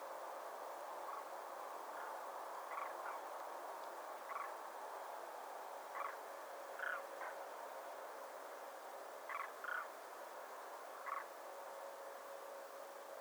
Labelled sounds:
Demoiselle Crane (Grus virgo)
- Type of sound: nocturnal flight call
- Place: Birlik, Baydibek District, South Kazakhstan Province, Kazakhstan
- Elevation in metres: 380
- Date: 2022-03-27 22:34